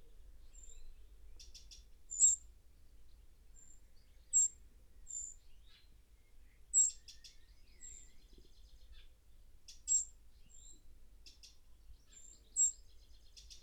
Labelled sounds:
Eurasian Wren (Troglodytes troglodytes)
- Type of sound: call